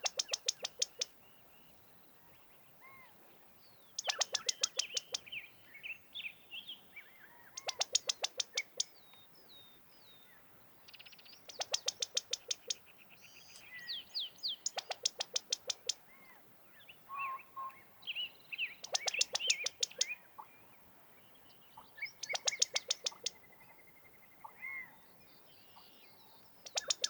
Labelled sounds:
California Quail (Callipepla californica)